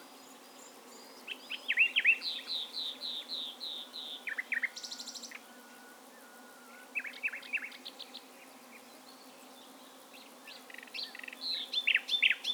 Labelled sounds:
Common Nightingale (Luscinia megarhynchos)
- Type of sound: song